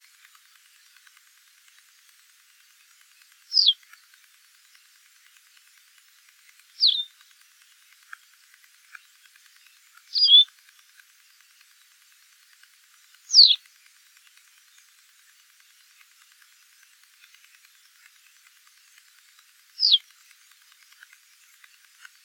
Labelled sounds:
Long-billed Pipit (Anthus similis)
- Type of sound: call
- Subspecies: sokotrae
- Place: Wadi Deneghen, Socotra, Hadhramaut Governorate, Yemen
- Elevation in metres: 80
- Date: 2000-02-26 16:00
- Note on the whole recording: Chirping atop bush. Processed in Audacity (noise reduce, high-pass filter, normalise, amplify)